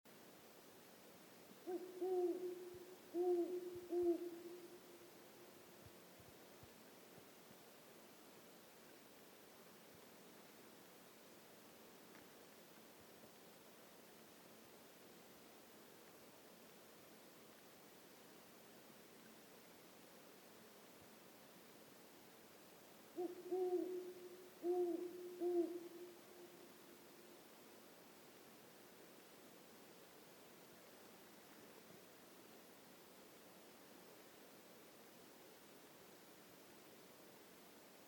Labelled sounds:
Great Horned Owl (Bubo virginianus)
- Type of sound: song
- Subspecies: pacificus
- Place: La Corona Arriba, Sierra San Pedro Martir, Baja California, Mexico
- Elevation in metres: 2400
- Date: 2001-06-15 05:00
- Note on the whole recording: subspecies following Grinnell